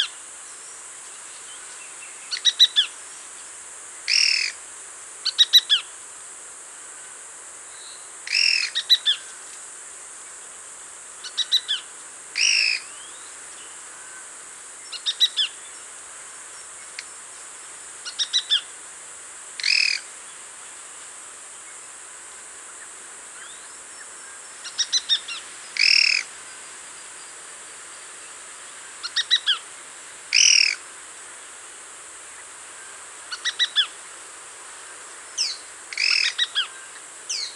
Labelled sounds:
White-whiskered Spinetail (Synallaxis candei)
- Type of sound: song